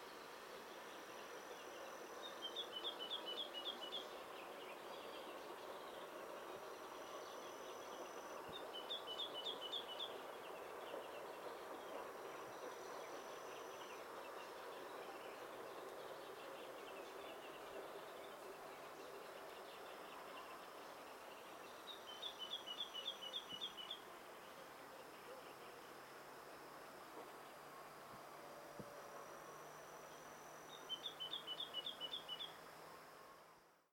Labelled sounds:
Great Tit (Parus major)
- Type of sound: song